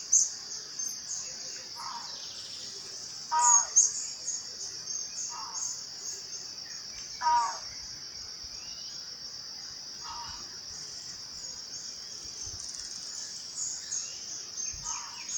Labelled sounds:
Rufous-tailed Hummingbird (Amazilia tzacatl)
- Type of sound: song